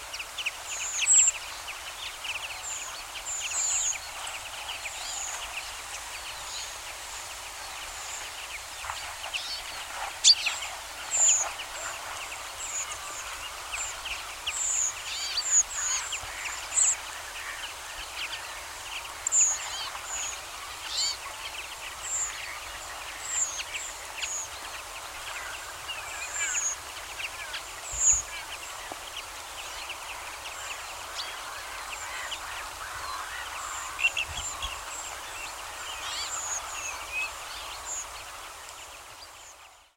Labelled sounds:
Redwing (Turdus iliacus)